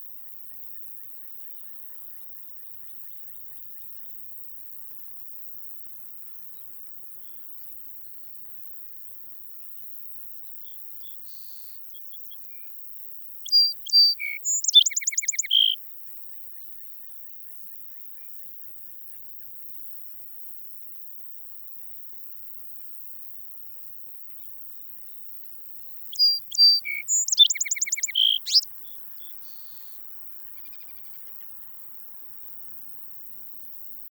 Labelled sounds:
Song Sparrow (Melospiza melodia)
- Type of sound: song